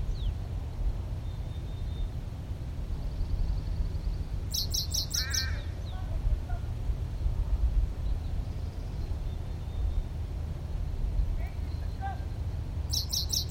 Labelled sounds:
Spotted Towhee (Pipilo maculatus)
- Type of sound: song